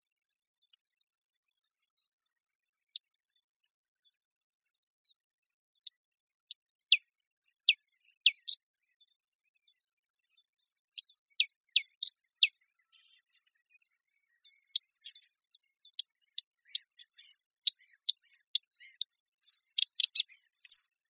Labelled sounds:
Marsh Warbler (Acrocephalus palustris)
- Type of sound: song